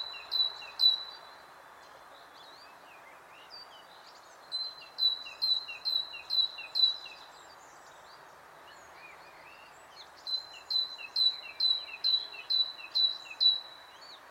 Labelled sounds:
Great Tit (Parus major)